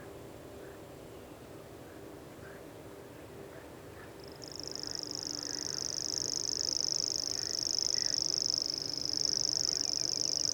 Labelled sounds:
Common Grasshopper Warbler (Locustella naevia)
- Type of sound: song